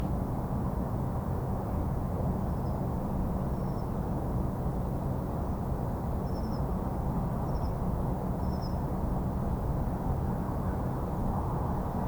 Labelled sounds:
Dunnock (Prunella modularis)
- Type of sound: nocturnal flight call
- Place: Pihlajamäki, Helsinki, Uusimaa, Finland
- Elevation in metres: 40
- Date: 2020-09-28 06:10